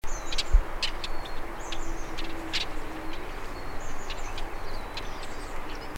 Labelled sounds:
Brewer's Blackbird (Euphagus cyanocephalus)
- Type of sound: flight call
- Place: Swan Lake, Victoria, Vancouver Island, BC, Canada
- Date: 2012-10-11 17:37